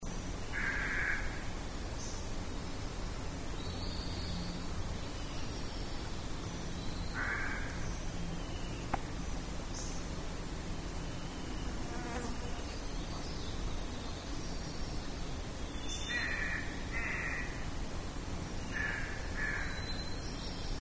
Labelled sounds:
Slender-billed Crow (Corvus enca)
- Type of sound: call
- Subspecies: celebensis
- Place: Sulawesi: nr Molino, Lompobattang Mts, Indonesia
- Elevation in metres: 1200
- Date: 2011-08-27